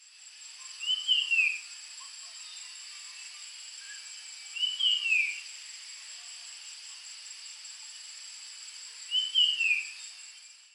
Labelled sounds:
Puff-throated Babbler (Pellorneum ruficeps)
- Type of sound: song
- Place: Hillside Lodge, Ban Xiang, Luang Prabang, Laos
- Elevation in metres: 550
- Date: 2021-04-11 18:00
- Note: Singing at dusk